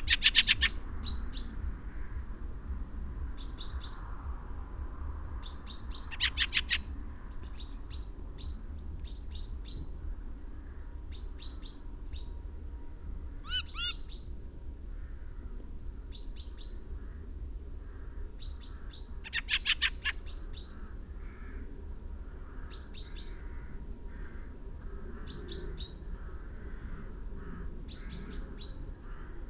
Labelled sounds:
Fieldfare (Turdus pilaris)